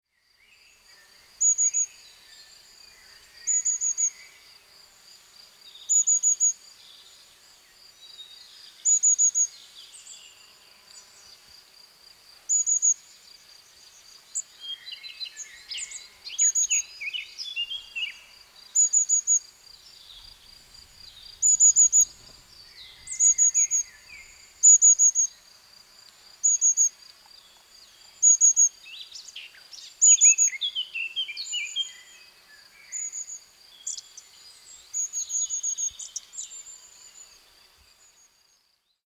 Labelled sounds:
Long-tailed Tit (Aegithalos caudatus)
- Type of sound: call, flight call
- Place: Naturpark Stromberg-Heuchelberg, Baden-Württemberg, Germany
- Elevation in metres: 380
- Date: 2015-06-01
- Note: Probably a gang of juveniles. This bird takes off shortly before recording ends. Southern slope with few bushes and trees, between forest and meadows / farmland. Noon